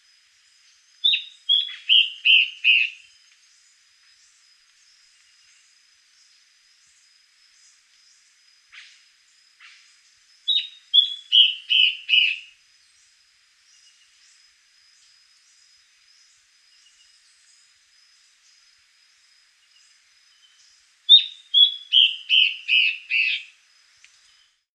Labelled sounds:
Yellow-browed Antbird (Hypocnemis hypoxantha)
- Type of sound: song